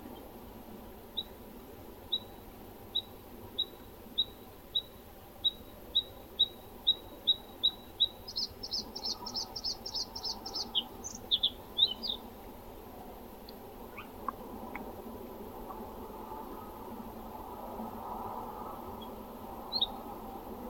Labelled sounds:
Bluethroat (Luscinia svecica)
- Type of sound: song
- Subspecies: cyanecula
- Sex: male
- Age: adult
- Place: Slevdalsvann, Farsund, Vest-Agder, Norway
- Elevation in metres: 2
- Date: 2022-05-03 23:20
- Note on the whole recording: It was dark, so no bird was not seen while recording, but it was seen and heard singing several days both before and after